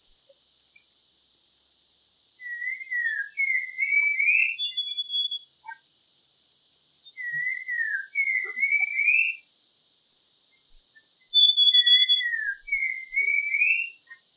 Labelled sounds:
Blue-winged Laughingthrush (Trochalopteron squamatum)
- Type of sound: song
- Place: Gangtok, East Sikkim, Sikkim, India
- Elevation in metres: 2000
- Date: 2019-10-13 10:08